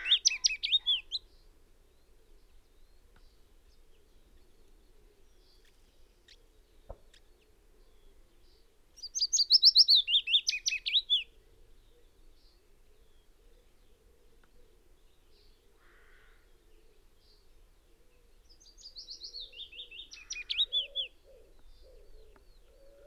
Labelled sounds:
Willow Warbler (Phylloscopus trochilus)
- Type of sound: song